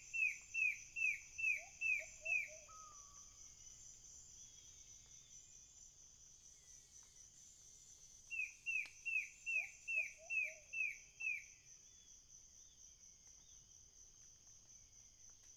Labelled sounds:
Black-headed Antbird (Percnostola rufifrons)
- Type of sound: song